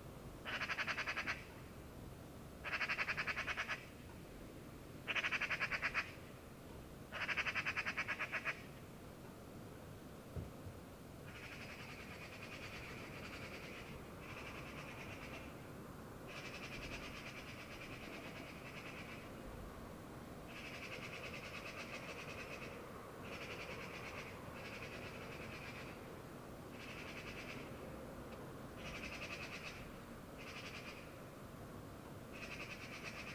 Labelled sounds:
Eurasian Magpie (Pica pica)
- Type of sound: call